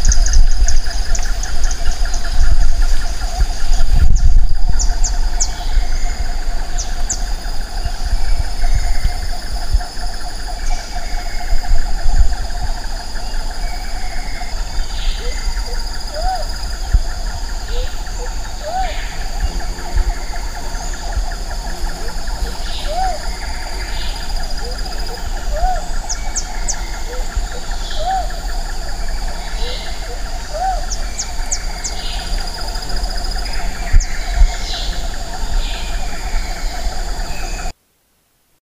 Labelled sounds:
Philippine Cuckoo-Dove (Macropygia tenuirostris)
- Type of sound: song